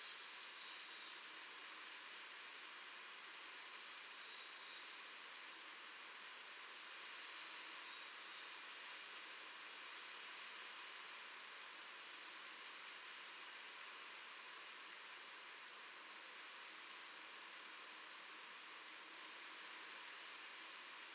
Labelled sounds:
Coal Tit (Periparus ater)
- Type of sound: song
- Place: Baikal Ringing Station, Tankhoy, Irkutsk, Russian Federation
- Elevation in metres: 440
- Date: 2018-05-17 10:29